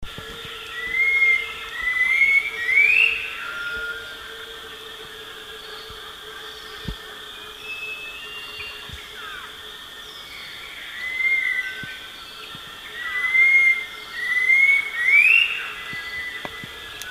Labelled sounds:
Fraser's Rufous Thrush (Stizorhina fraseri)
- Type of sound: song
- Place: Budongo Forest, Uganda
- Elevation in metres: 1000
- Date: 2010-09-11